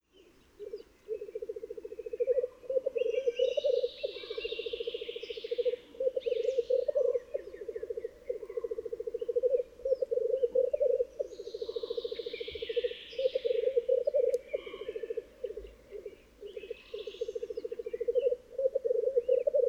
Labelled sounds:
Black Grouse (Lyrurus tetrix)
- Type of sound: song
- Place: Bäcksjön, Umeå, Västerbottens län, Sweden
- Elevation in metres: 70
- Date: 2018-05-03 19:00